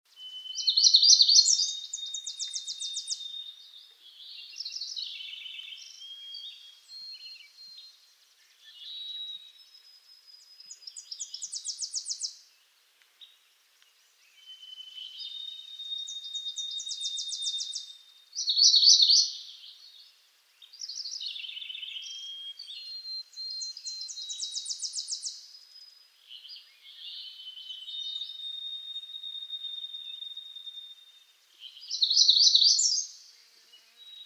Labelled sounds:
Magnolia Warbler (Setophaga magnolia)
- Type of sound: song
- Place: Luyben Mainline Access Road, Liard Highway, British Columbia, Canada
- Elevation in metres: 500
- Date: 2014-06-16 06:24
- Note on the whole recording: Individual No 5 recorded at this location; interval altered at 1:24.5